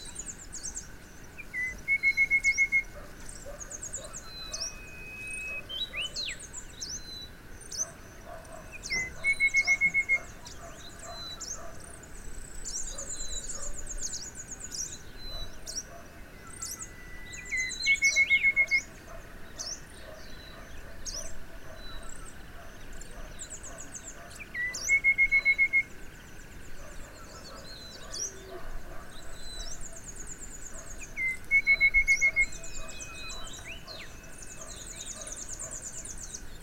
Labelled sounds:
Sichuan Leaf Warbler (Phylloscopus forresti)
- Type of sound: call